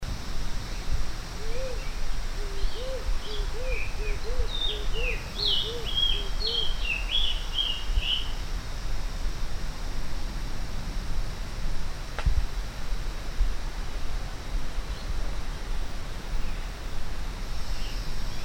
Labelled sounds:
Claret-breasted Fruit Dove (Ptilinopus viridis)
- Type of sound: song
- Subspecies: lewisii
- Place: Ranongga, Western Province, Solomon Islands
- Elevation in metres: 150
- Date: 2006-12-16 13:52